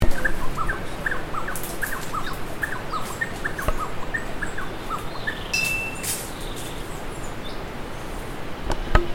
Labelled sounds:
Bicolored Wren (Campylorhynchus griseus)
- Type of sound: song
- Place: Liborina, Antioquia, Colombia
- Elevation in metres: 440
- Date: 2017-06-19 07:30
- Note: One male seen and heard on forest edge of dry forest near Cauca river. Recording distance was 7 meters